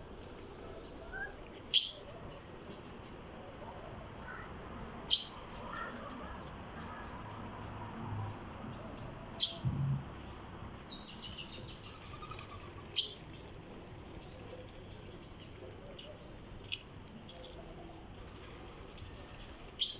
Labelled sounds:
Compact Weaver (Ploceus superciliosus)